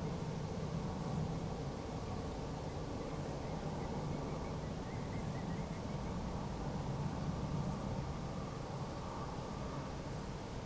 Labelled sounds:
Eurasian Whimbrel (Numenius phaeopus)
- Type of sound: nocturnal flight call